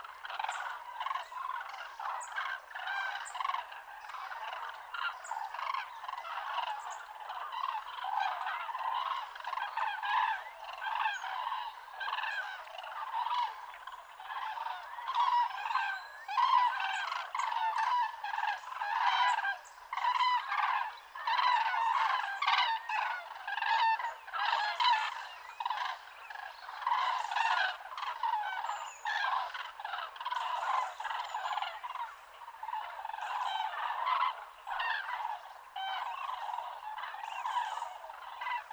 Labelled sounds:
Common Crane (Grus grus)
- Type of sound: call